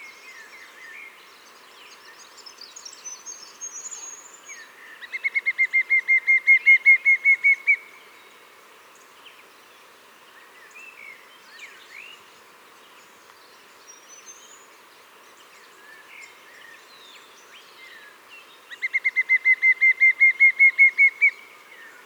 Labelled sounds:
Pallid Cuckoo (Cacomantis pallidus)
- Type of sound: song